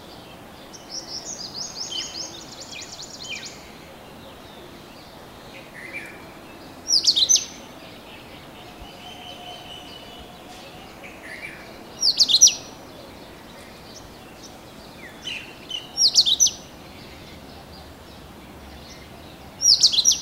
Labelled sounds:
Indian Robin (Copsychus fulicatus)
- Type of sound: song